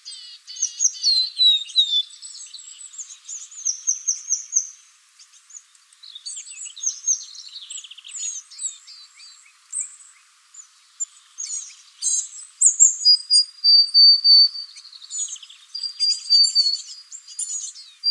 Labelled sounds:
Willow Tit (Poecile montanus)